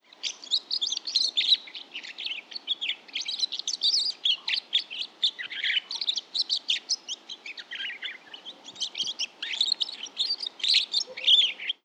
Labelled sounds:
Red Crossbill (Loxia curvirostra)
- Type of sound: song
- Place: Bäcksjön, Umeå, Västerbottens län, Sweden
- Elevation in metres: 70
- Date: 2021-10-23 15:00